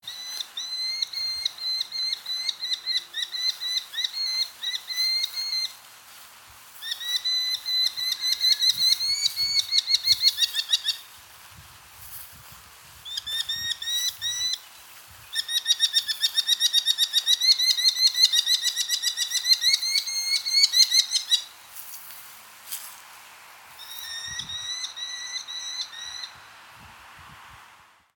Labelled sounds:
Merlin (Falco columbarius)
- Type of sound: alarm call
- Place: Port Townsend, Jefferson County, Washington, United States
- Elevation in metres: 20
- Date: 2021-07-12 08:00
- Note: around nest site